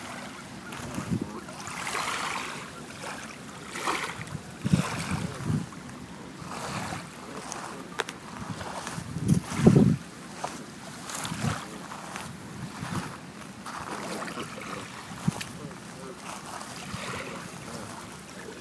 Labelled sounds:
Canada Goose (Branta canadensis)